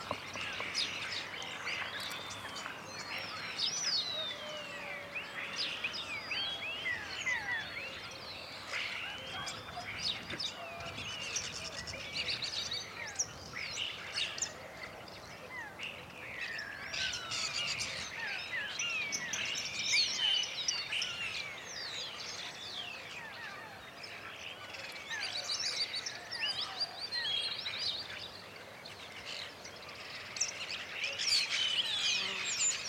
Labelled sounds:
Spotless Starling (Sturnus unicolor)
- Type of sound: call
- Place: Sardinia (near San Salvatore), Provincia di Oristano, Sardegna, Italy
- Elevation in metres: 10
- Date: 2021-10-09 07:30
- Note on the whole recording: A flock about 30 birds roosted. ME66 + Mixpre 3, unedited recording